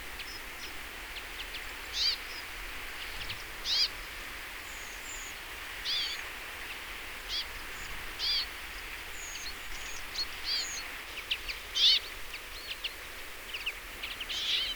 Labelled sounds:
Brambling (Fringilla montifringilla)
- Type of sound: flight call
- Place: Armorique Natural Regional Park (near Ouessant), Finistère, Bretagne, France
- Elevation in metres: 30
- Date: 2021-11-11 08:00